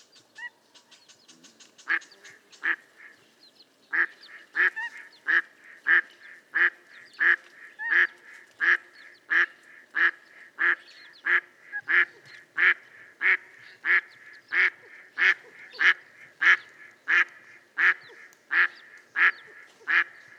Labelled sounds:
Mexican Duck (Anas diazi)
- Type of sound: call